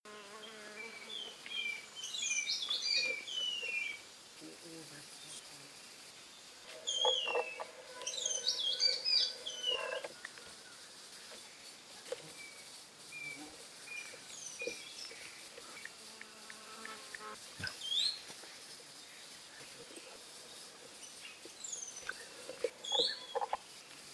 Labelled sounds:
Pink-throated Becard (Pachyramphus minor)
- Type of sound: call, song
- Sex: male
- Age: adult
- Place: Sinop, Cascalheiras - Mato Grosso, Brazil
- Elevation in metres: 340
- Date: 2022-09-18 10:00
- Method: in the hand